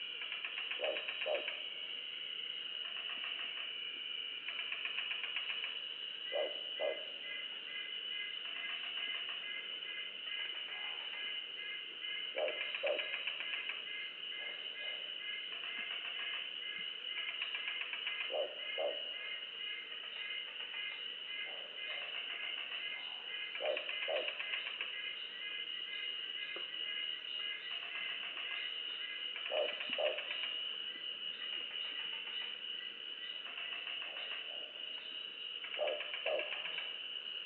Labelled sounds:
Halmahera Boobook (Ninox hypogramma)
- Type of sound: song
- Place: Foli, Halmahera, Indonesia
- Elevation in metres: 120
- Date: 2017-07-06 21:30